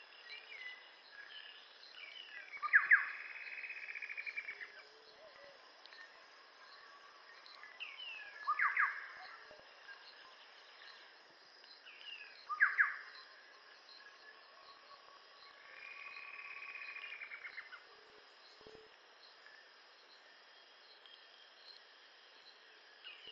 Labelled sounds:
Black-capped Antwren (Herpsilochmus atricapillus)
- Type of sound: song